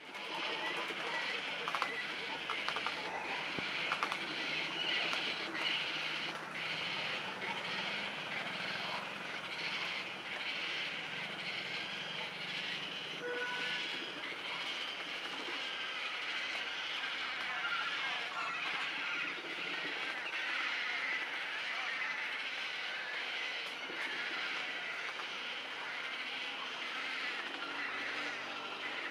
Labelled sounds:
Yellow-billed Stork (Mycteria ibis)
- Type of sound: call
- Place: Ziguinchor, Casamance, Senegal
- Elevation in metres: 10
- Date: 2016-10-12 07:00
- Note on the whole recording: Ca. 20 birds in one of several colonies in large trees in town, this one near the water front. Birds are currently nest building; only adults present